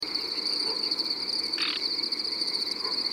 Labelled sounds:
Baillon's Crake (Zapornia pusilla)
- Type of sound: flight call
- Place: Belz, Morbihan, Bretagne, France
- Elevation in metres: 10
- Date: 2019-05-15 23:30